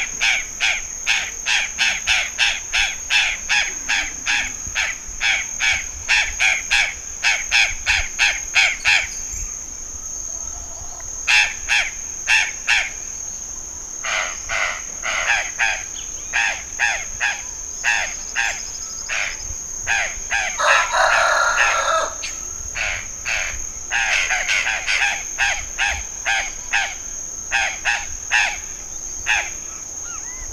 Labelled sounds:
Purplish Jay (Cyanocorax cyanomelas)
- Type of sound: song